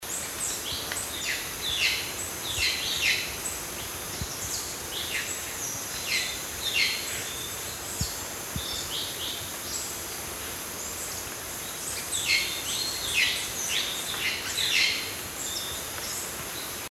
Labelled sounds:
Maroon-tailed Parakeet (Pyrrhura melanura)
- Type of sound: call
- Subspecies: souancei
- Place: Napo: Napo Galeras, Ecuador
- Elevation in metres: 1175
- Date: 2005-04-04 10:00
- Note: Perched. Humid primary forest